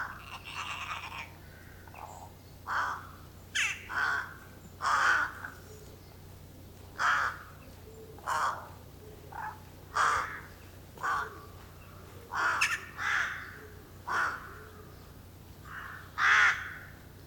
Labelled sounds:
Rook (Corvus frugilegus)
- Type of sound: call